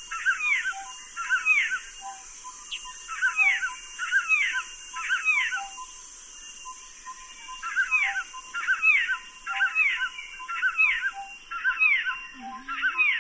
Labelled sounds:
Slender-billed Greenbul (Stelgidillas gracilirostris)
- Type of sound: call